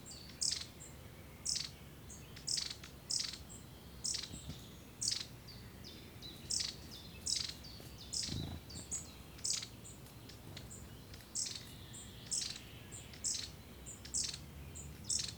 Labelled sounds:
Long-tailed Tit (Aegithalos caudatus)